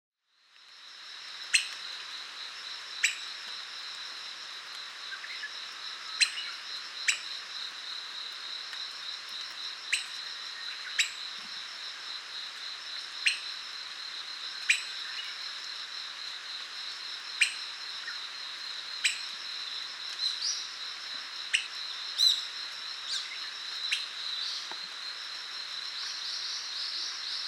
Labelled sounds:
Okinawa Woodpecker (Dendrocopos noguchii)
- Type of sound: call
- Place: Yambaru area, Okinawa, Japan
- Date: 2015-05-28 6:00